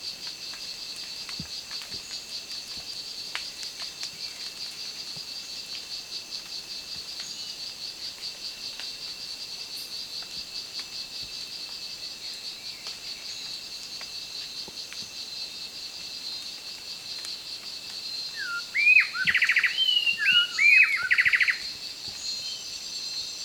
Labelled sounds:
Black-throated Wren (Pheugopedius atrogularis)
- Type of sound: call